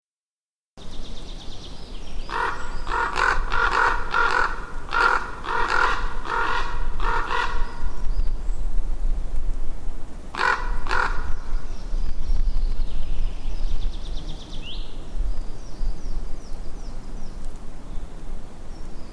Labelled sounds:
Northern Raven (Corvus corax)
- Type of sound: call
- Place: Ahl, Hessischer Spessart, Germany
- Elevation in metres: 220
- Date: 2011-06-04 14:30